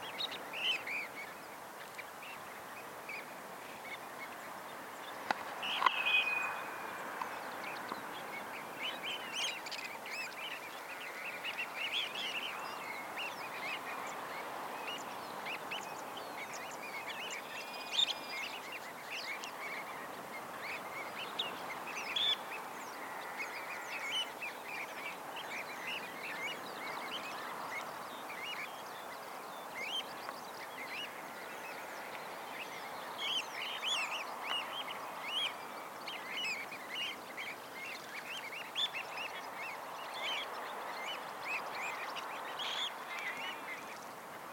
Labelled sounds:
Dunlin (Calidris alpina)
- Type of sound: call